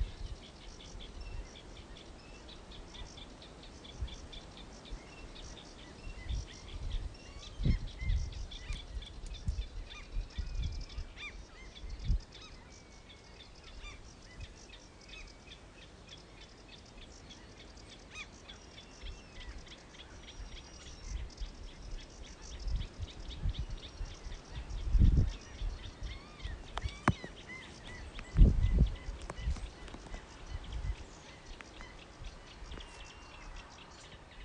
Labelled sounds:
Eurasian Reed Warbler (Acrocephalus scirpaceus)
- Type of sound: song